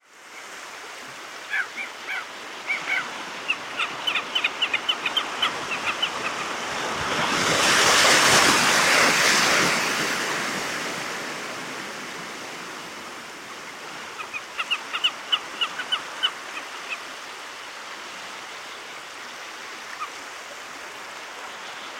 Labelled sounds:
Crested Auklet (Aethia cristatella)
- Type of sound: call
- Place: St. Paul Island, Alaska, United States
- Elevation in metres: 15
- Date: 2012-07-07 13:30
- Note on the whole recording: Several different call types from a group of eight individuals perched on a cliff together